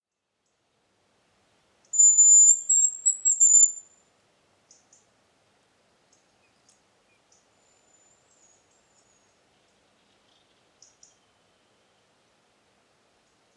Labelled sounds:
Hazel Grouse (Tetrastes bonasia)
- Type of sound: song
- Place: RC-flygfältet, Vännäs Municipality, Västerbottens län, Sweden
- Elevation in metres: 80
- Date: 2021-07-12 20:00